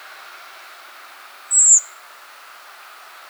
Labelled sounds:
Redwing (Turdus iliacus)
- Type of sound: nocturnal flight call
- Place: Ertvelde, Oost-Vlaanderen, Vlaams Gewest, Belgium
- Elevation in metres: 10
- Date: 2022-10-04 01:00